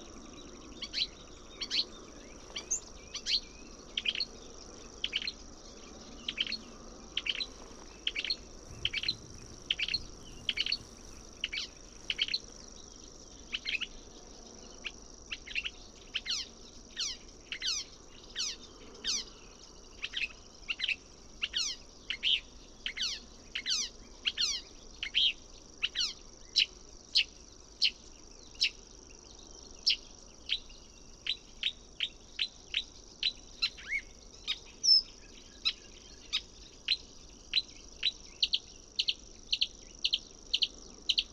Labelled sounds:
Marsh Warbler (Acrocephalus palustris)